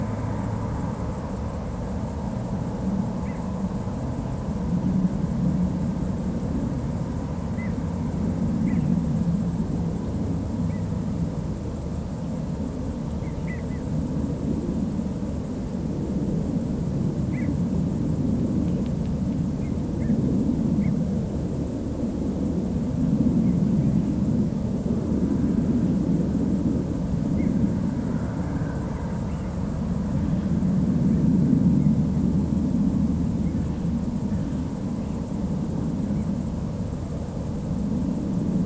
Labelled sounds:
Little Bittern (Ixobrychus minutus)
- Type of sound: nocturnal flight call
- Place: Rochefort, Namur, Wallonie, Belgium
- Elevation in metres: 240
- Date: 2021-08-31 22:41